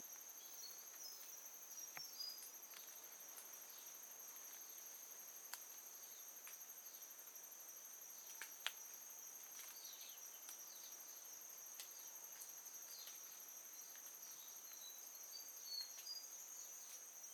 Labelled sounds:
Grey Fantail (Rhipidura albiscapa)
- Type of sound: song
- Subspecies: brenchleyi
- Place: Ipota gardens, Vanuatu
- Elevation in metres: 45
- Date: 2020-12-27 05:35